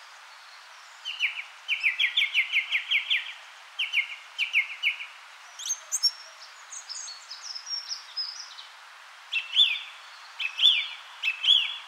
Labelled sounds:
Song Thrush (Turdus philomelos)
- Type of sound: song